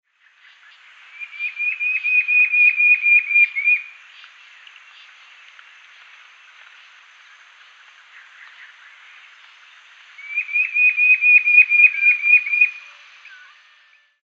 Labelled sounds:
Red-billed Scythebill (Campylorhamphus trochilirostris)
- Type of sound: song
- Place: Argentina Parque Nacional Iguazu, Misiones, Argentina
- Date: 1994-03-17